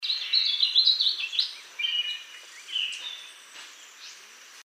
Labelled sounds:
Brown-capped Vireo (Vireo leucophrys)
- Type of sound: song
- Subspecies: strenuus
- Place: Campamento El Triunfo, Chiapas, Mexico
- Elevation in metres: 1900
- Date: 2015-03-23 06:57